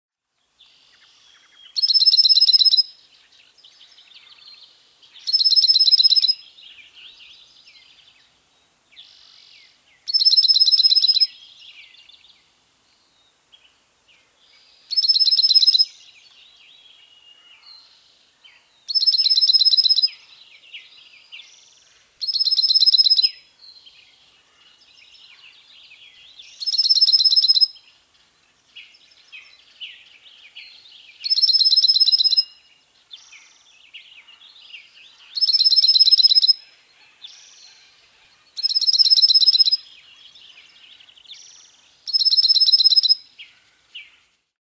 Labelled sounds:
Dark-eyed Junco (Junco hyemalis)
- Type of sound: song
- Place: Mount Laguna, Desert View Rd, San Diego County, California, United States
- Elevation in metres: 1800
- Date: 2020-06-15 05:18